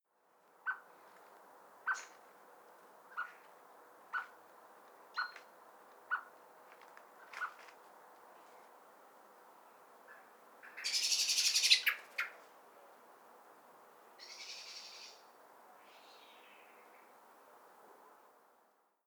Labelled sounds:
Common Blackbird (Turdus merula)
- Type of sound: alarm call, call
- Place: Arnhem, Arnhem, Gelderland, Netherlands
- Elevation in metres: 40
- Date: 2016-09-22 07:03
- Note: Loud and Clear... very